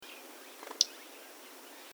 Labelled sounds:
Red-breasted Flycatcher (Ficedula parva)
- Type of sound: call
- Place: Melghat Tiger Reserve, Maharashtra, India
- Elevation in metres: 650
- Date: 2013-01-31 14:28